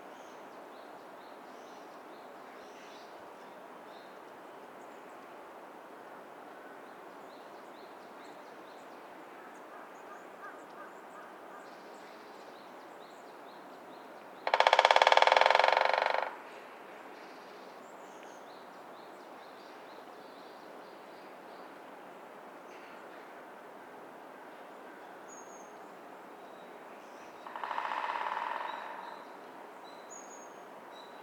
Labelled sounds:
White-backed Woodpecker (Dendrocopos leucotos)
- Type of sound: drumming